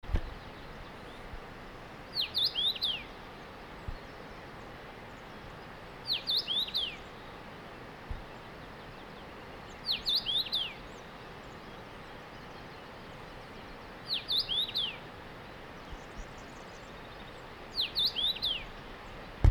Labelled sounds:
Common Rosefinch (Carpodacus erythrinus)
- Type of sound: song
- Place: Andermatt, Uri, Switzerland
- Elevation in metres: 1400
- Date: 2019-06-28 05:30
- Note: red-coloured male